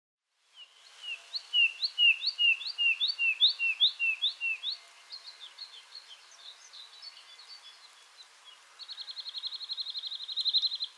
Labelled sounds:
Woodlark (Lullula arborea)
- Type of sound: song
- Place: Elverum, Hedmark, Norway
- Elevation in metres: 200
- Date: 2014-05-26 08:30